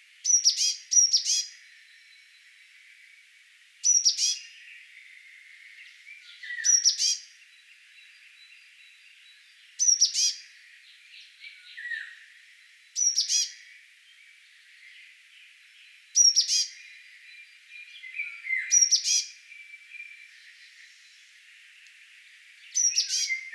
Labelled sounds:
Azure Tit (Cyanistes cyanus)
- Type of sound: call